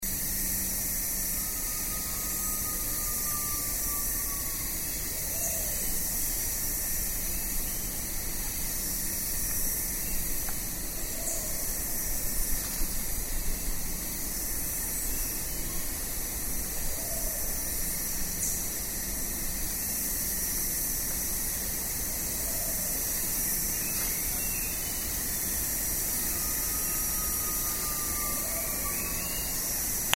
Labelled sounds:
Philippine Megapode (Megapodius cumingii)
- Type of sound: song
- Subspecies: cumingii
- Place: Sulawesi: Tangkoko lowlands, Indonesia
- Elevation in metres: 5
- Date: 2011-08-26 05:50